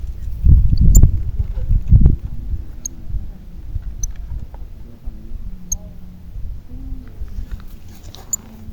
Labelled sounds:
Cabanis's Seedeater (Amaurospiza concolor)
- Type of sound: call
- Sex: male
- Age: adult
- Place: Monte Albán, Santa Cruz Xoxocotlán, Oaxaca, Mexico
- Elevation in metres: 1900
- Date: 2024-01-29 12:07
- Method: in the hand